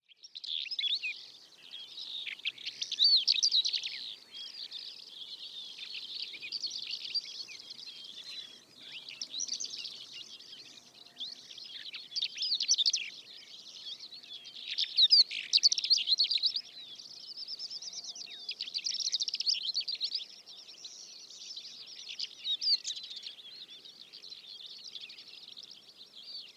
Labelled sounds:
Greater Short-toed Lark (Calandrella brachydactyla)
- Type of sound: imitation, song
- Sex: male
- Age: adult
- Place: Segrià (near Lleida), Lleida, Catalunya, Spain
- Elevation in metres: 220
- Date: 2020-06-19 11:00